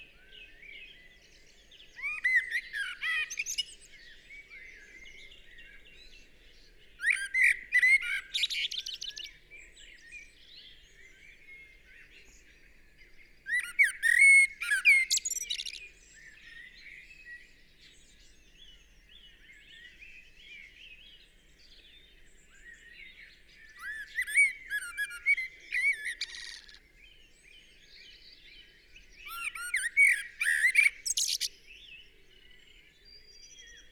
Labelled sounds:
Common Blackbird (Turdus merula)
- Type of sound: song
- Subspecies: merula
- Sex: male
- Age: adult
- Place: Ryedale District (near Helperthorpe), North Yorkshire, England, United Kingdom
- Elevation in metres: 80
- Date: 2023-04-08 05:44